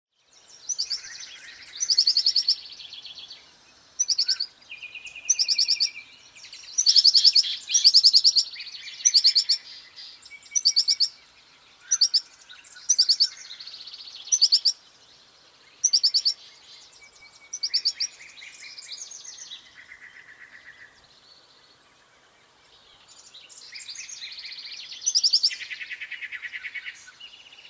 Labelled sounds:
American Goldfinch (Spinus tristis)
- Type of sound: call
- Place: Tijuana River County Open Space Preserve (near San Diego), San Diego County, California, United States
- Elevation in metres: 10
- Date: 2021-05-06 07:23